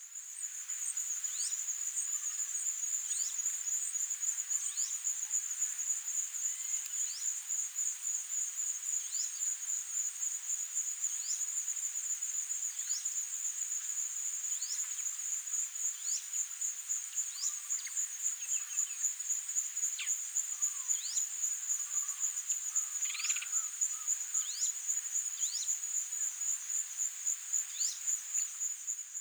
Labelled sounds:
Pygmy Sunbird (Hedydipna platura)
- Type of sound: call
- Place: Simal, Fatick, Senegal
- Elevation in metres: 10
- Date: 2017-01-01 18:15
- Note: Single bird calling high up in a tree